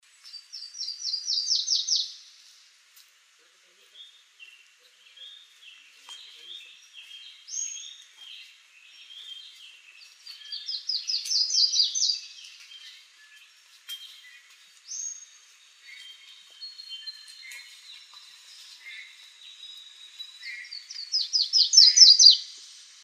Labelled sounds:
Slate-throated Whitestart (Myioborus miniatus)
- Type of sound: song
- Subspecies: intermedius
- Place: Campamento El Triunfo, Chiapas, Mexico
- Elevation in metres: 1900
- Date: 2015-03-23 08:36